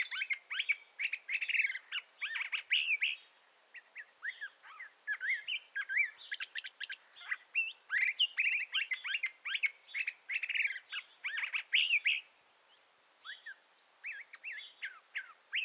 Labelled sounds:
Curve-billed Thrasher (Toxostoma curvirostre)
- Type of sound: song